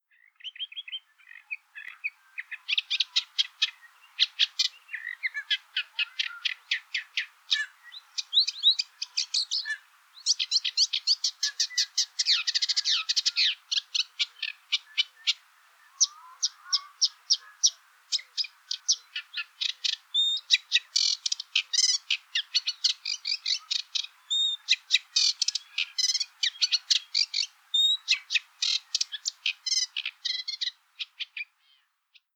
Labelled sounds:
African Reed Warbler (Acrocephalus baeticatus)
- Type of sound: song
- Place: Klerksdorp (near Stilfontein), Southern DC, North West, South Africa
- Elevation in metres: 1300
- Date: 2019-08-18 16:00
- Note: First returned bird for this season